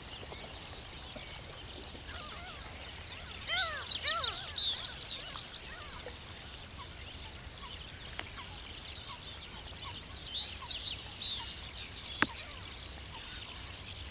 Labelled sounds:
Common Reed Bunting (Emberiza schoeniclus)
- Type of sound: song